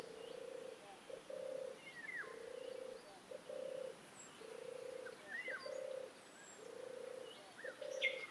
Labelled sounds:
European Turtle Dove (Streptopelia turtur)
- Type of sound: song
- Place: Torrent de l'Amigó. PN Serra de MArina. Badalona, Barcelona, Catalunya, Spain
- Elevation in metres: 200
- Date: 2017-05-13 07:30
- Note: Recording filtered to avoid background noise